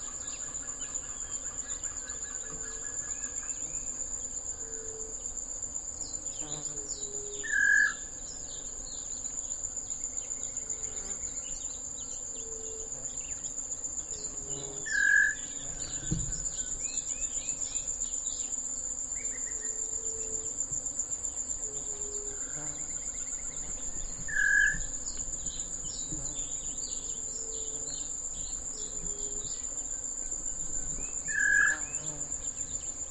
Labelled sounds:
Lesser Ground Cuckoo (Morococcyx erythropygus)
- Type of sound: call